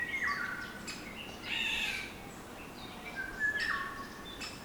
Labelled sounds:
Eurasian Golden Oriole (Oriolus oriolus)
- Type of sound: call, song
- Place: Jelka, Galanta, Trnavský kraj, Slovakia
- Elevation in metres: 120
- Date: 2019-06-01 05:30
- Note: Part of long recording, no modified, no filtering, no change. Mixed forest, cca 50-60 year old Pinus sylvestris, open places with sand